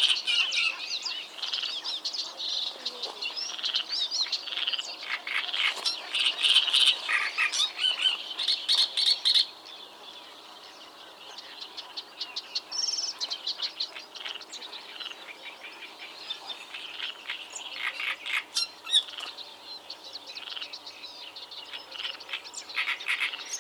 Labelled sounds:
Great Reed Warbler (Acrocephalus arundinaceus)
- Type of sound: song